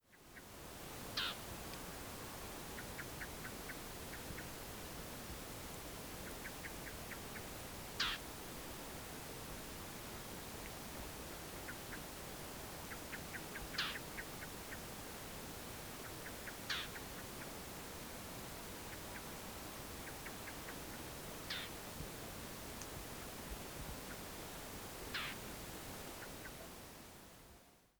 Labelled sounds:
Dartford Warbler (Curruca undata)
- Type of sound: call
- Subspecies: toni
- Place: Djebel Statir, Ouergech, Ghardimaou, Gouvernorat de Jendouba, Tunisia
- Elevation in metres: 1100
- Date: 2015-11-13 11:45